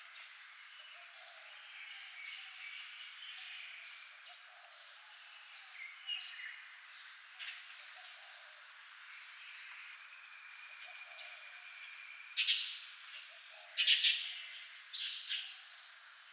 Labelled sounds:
Pale Thrush (Turdus pallidus)
- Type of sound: call